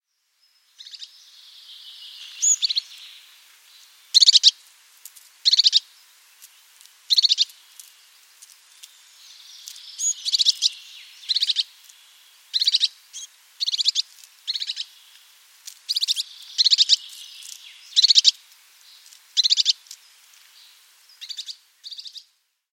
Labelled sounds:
European Crested Tit (Lophophanes cristatus)
- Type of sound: alarm call, song
- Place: Tromsdalen, Verdal, Nord-Trøndelag, Norway
- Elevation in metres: 260
- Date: 2016-04-23 12:30